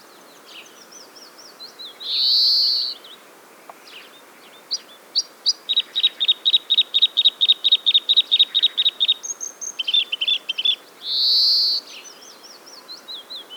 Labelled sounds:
Bluethroat (Luscinia svecica)
- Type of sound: song